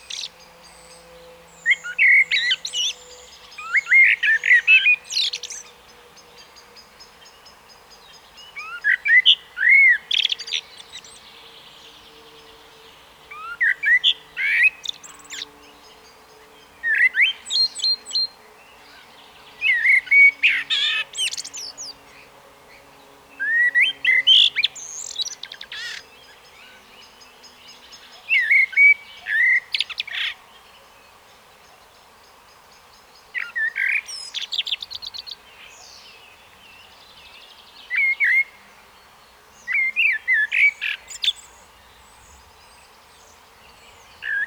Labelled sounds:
Common Blackbird (Turdus merula)
- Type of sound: song